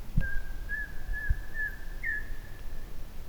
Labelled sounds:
Eurasian Pygmy Owl (Glaucidium passerinum)
- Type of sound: song
- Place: Görlitz (near Rietschen), Dresden, Sachsen, Germany
- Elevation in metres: 150
- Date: 2017-08-04 04:30
- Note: autumn song